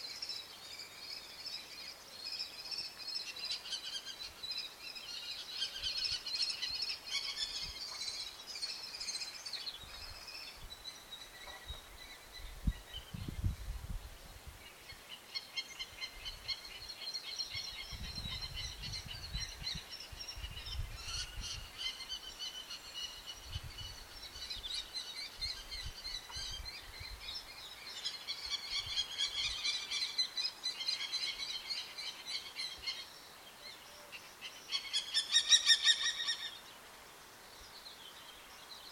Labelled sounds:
Common Kestrel (Falco tinnunculus)